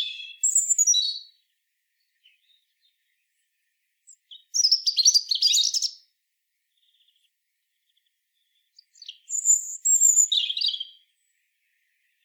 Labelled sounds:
European Robin (Erithacus rubecula)
- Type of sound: song